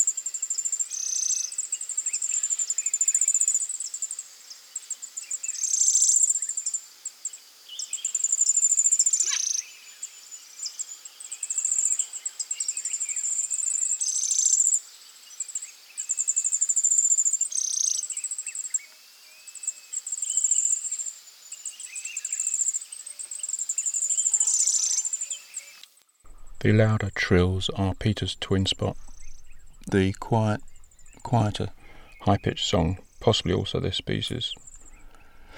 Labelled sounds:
Red-throated Twinspot (Hypargos niveoguttatus)